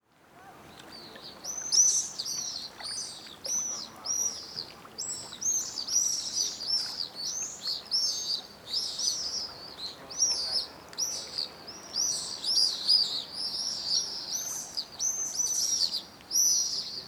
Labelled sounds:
Pallid Swift (Apus pallidus)
- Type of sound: flight call
- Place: Tavira (Porto de Pesca), Tavira, Faro, Portugal
- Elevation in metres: 0
- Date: 2022-06-18 20:27